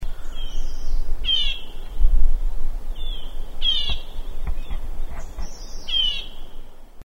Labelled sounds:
Stripe-throated Yuhina (Yuhina gularis)
- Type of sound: call
- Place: Mandala Pass, Arunachal Pradesh, India
- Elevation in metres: 2500
- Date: 2011-04-15 11:30